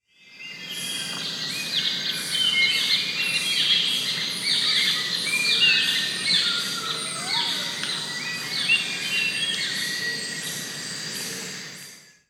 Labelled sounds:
Grey-rumped Treeswift (Hemiprocne longipennis)
- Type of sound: call
- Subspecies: harterti
- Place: Sulawesi: Tangkoko lowlands, Indonesia
- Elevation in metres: 30
- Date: 2018-05-04 06:00